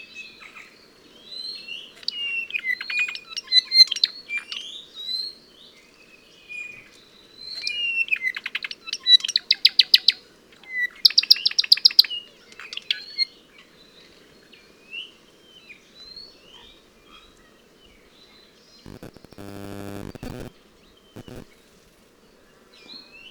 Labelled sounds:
Apapane (Himatione sanguinea)